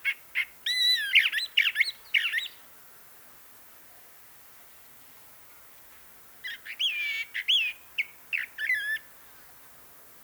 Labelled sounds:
Curve-billed Thrasher (Toxostoma curvirostre)
- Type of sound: song